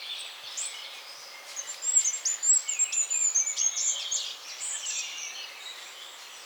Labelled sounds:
Goldcrest (Regulus regulus)
- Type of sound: song
- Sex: male
- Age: adult
- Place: Arrondissement de Montbard (near Pouillenay), Côte-d'Or, Bourgogne-Franche-Comté, France
- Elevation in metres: 400
- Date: 2023-02-22 16:00
- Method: in the hand